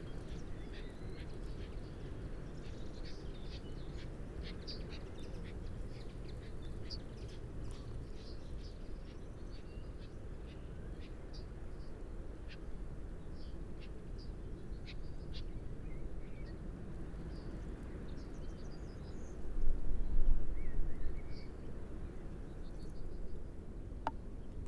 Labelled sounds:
Red-legged Partridge (Alectoris rufa)
- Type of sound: call